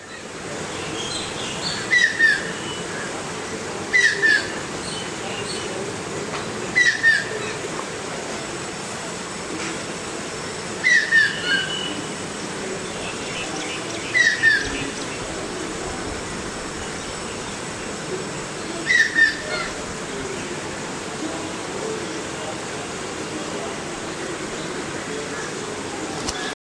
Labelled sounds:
Stork-billed Kingfisher (Pelargopsis capensis)
- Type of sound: call
- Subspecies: capensis
- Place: Bidhan Park, Durgapur, Bardhaman, West Bengal, India
- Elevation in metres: 80
- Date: 2014-07-08 14:26